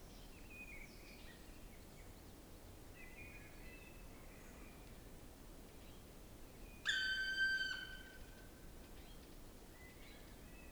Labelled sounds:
Black Woodpecker (Dryocopus martius)